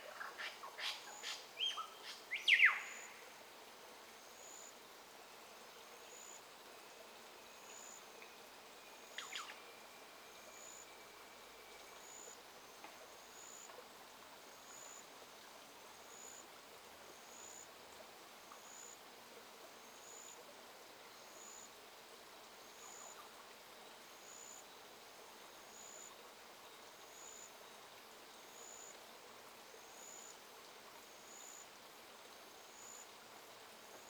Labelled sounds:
Superb Lyrebird (Menura novaehollandiae)
- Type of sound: call